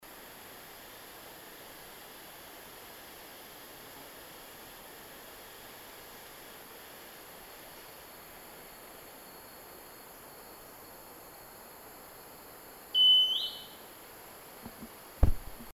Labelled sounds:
Grey-tailed Piha (Snowornis subalaris)
- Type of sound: song
- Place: Napo: V.Sumaco: 1 km S "Wild Sumaco Lodge", Ecuador
- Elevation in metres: 1300
- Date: 2017-09-04 11:00
- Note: This is the version without any editing